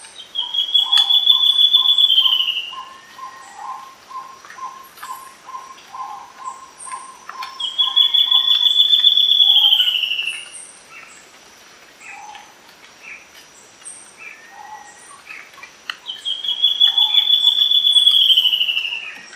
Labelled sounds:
Rufous-faced Antbird (Myrmelastes rufifacies)
- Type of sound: song
- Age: adult
- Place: Sinop, Chácaras Dissol, Mato Grosso, Brazil
- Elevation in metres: 380
- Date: 2022-09-20 8:13
- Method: in the hand